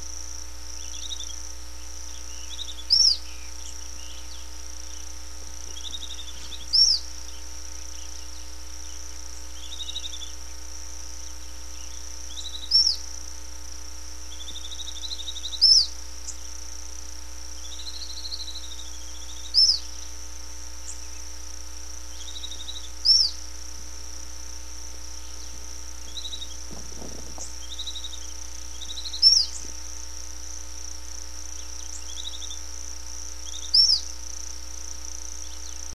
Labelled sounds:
Southern Scrub Flycatcher (Sublegatus modestus)
- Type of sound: song